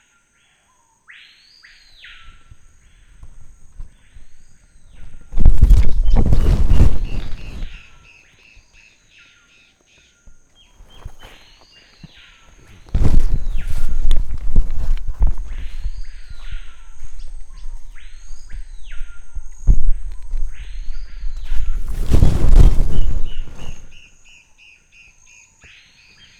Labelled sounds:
Yellow-browed Antbird (Hypocnemis hypoxantha)
- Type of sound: song